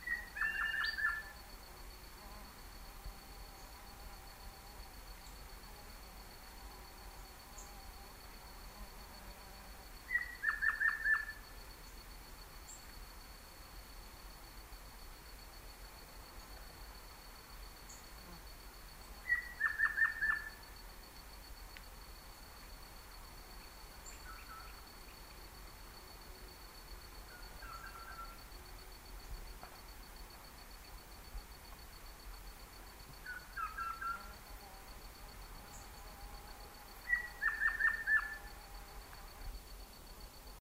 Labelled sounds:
Bay Antpitta (Grallaria capitalis)
- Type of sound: song